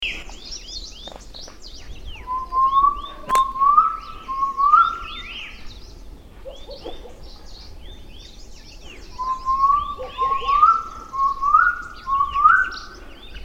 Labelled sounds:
Hill Partridge (Arborophila torqueola)
- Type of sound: song
- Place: Kedarnath Wild Life Sanctuary, India
- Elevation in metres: 2700
- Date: 2016-04-09 06:30